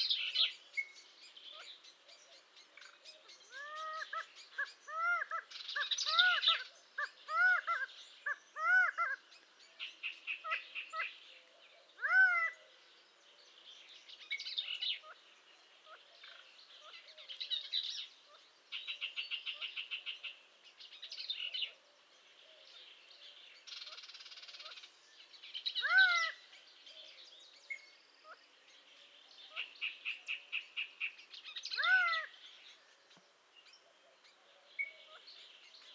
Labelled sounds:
Gambel's Quail (Callipepla gambelii)